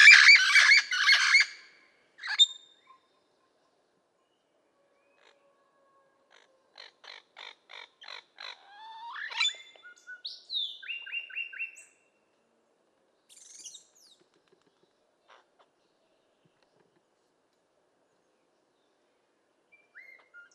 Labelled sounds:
Sinaloa Wren (Thryophilus sinaloa)
- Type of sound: song